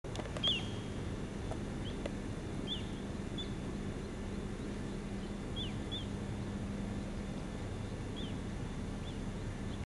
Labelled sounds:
Little Ringed Plover (Charadrius dubius)
- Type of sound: call
- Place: Tugu, Kota Semarang, Jawa Tengah, Indonesia
- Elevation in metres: 0
- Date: 2007-02-14 11:00